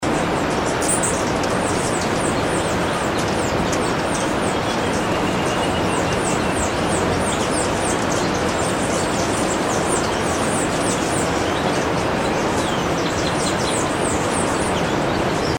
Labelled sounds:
Sparkling Violetear (Colibri coruscans)
- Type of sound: song
- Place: San Francisco (Jardin Encantado), Colombia
- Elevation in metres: 1500
- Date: 2012-01-16 08:00